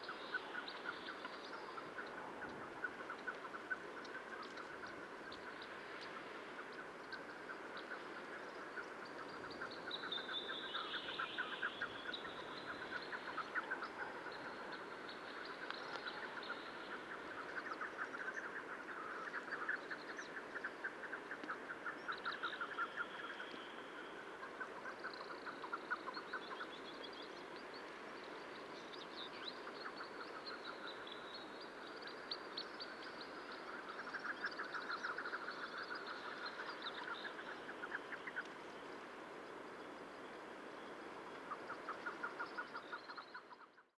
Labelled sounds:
Western Rock Nuthatch (Sitta neumayer)
- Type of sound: call